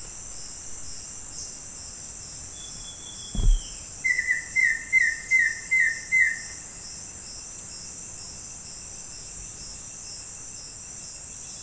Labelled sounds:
Goeldi's Antbird (Percnostola goeldii)
- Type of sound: song
- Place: Peru
- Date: 2008-11-08
- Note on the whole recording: track T1818